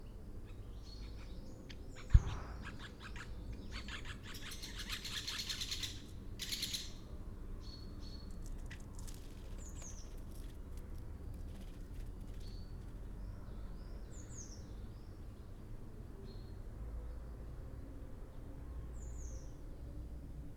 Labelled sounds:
Great Spotted Woodpecker (Dendrocopos major)
- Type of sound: call
- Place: Ryedale District (near West Heslerton), North Yorkshire, England, United Kingdom
- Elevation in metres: 170
- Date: 2015-04-10 07:37
- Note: Great spotted woodpecker calls ... not filtered ... parabolic ... three birds in constant motion in the canopy ... don't know if this was display or or a territory dispute